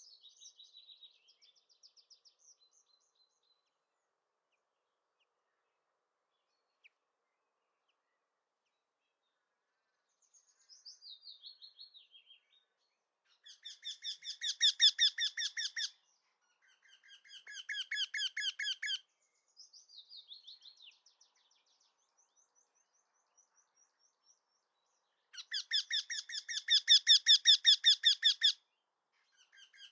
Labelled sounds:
Eurasian Wryneck (Jynx torquilla)